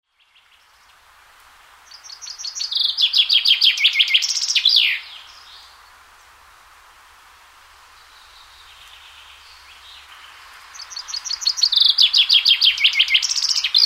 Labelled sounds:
Common Chaffinch (Fringilla coelebs)
- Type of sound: song
- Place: Freyung-Grafenau (near Schlichtenberger Wald), Niederbayern, Bayern, Germany
- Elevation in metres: 1000
- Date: 2016-06-24 15:00
- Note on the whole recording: Territorial song from spruce plantation